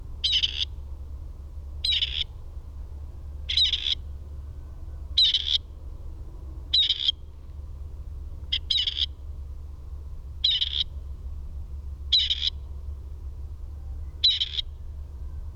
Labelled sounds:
Grey Partridge (Perdix perdix)
- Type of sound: call
- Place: Ryedale District (near Helperthorpe), North Yorkshire, England, United Kingdom
- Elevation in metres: 80
- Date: 2009-01-21
- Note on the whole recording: Grey partridge call ... not filtered ... parabolic ... traffic noise ... recorded at dusk ... time edited